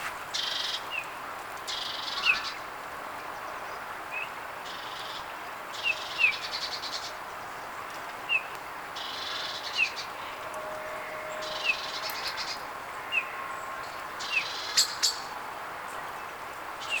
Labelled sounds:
Eurasian Bullfinch (Pyrrhula pyrrhula)
- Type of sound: call
- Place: Hägendorf, Olten, Solothurn, Switzerland
- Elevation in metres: 500
- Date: 2015-01-07 15:21